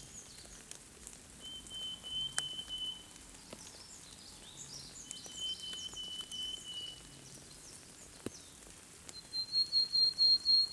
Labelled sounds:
Willow Tit (Poecile montanus)